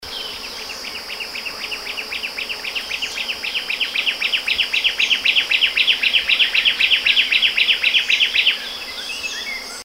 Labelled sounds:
Bangwa Forest Warbler (Bradypterus bangwaensis)
- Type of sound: song
- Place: Mount Oku, Bamenda Highlands, Cameroon
- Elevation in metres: 2250
- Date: 2012-04-05
- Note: Singing from dense undergrowth